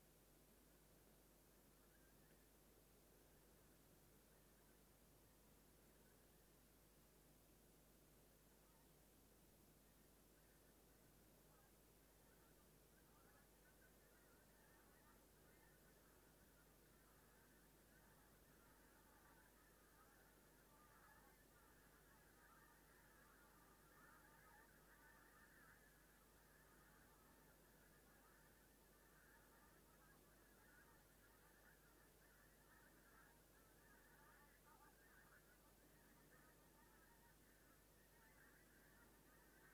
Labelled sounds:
Pink-footed Goose (Anser brachyrhynchus)
- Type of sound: nocturnal flight call
- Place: Kinloch, Isle of Rum, Scotland, United Kingdom
- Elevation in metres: 10
- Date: 2021-04-10 22:46